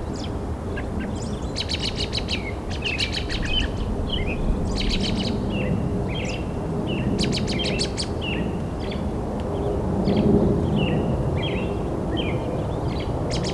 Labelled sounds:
American Robin (Turdus migratorius)
- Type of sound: song